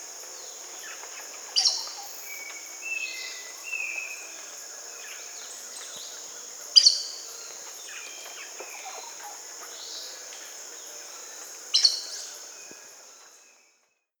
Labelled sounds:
Collared Aracari (Pteroglossus torquatus)
- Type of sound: call
- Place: Achiote Road, Colón, Panama
- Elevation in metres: 110
- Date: 2019-01-27 08:00
- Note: same ind. as XC454054